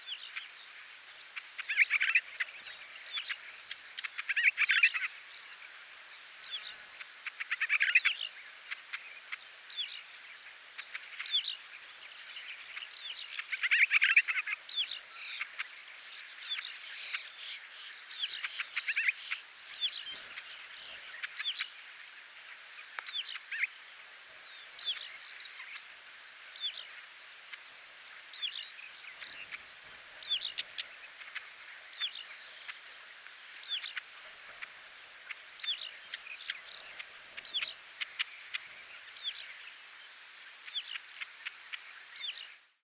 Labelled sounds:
Booted Warbler (Iduna caligata)